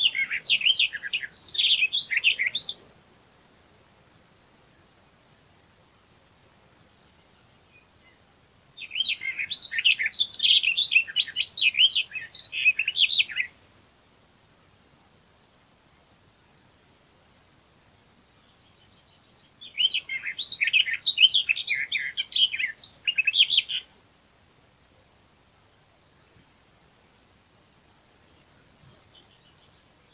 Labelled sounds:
Barred Warbler (Curruca nisoria)
- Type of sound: song